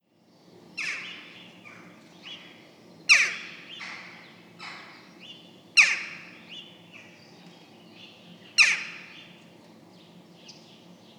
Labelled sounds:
Western Jackdaw (Coloeus monedula)
- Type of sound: call, flight call
- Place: Cordes-sur-Ciel, Tarn, Occitanie, France
- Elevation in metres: 280
- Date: 2021-05-24 07:50
- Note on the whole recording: High-pass filtered (250Hz, 6dB). d100 + pro mini parabolic